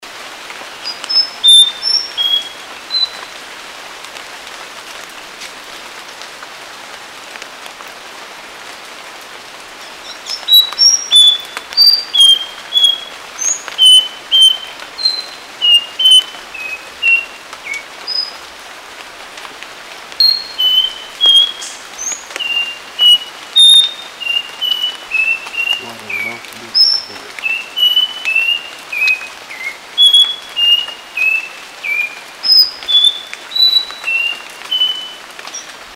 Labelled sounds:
Northern Nightingale-Wren (Microcerculus philomela)
- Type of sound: song
- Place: Las Heliconias Lodge, Volcan Tenorio, Alajuela, Costa Rica
- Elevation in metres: 550
- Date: 2014-01-12 09:00